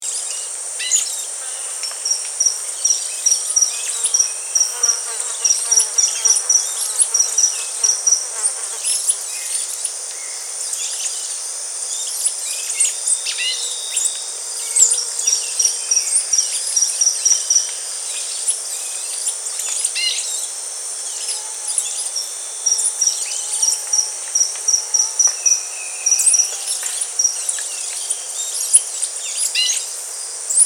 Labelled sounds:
Orange-bellied Euphonia (Euphonia xanthogaster)
- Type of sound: song
- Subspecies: brevirostris
- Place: Yasuní Research Station, Parque Nacional Yasuní, Orellana, Ecuador
- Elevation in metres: 280
- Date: 2008-01-08 19:50